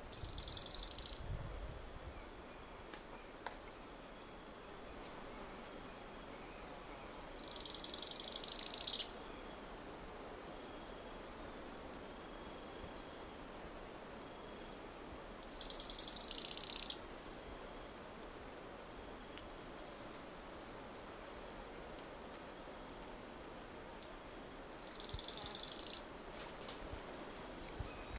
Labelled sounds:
Olive Spinetail (Cranioleuca obsoleta)
- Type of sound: song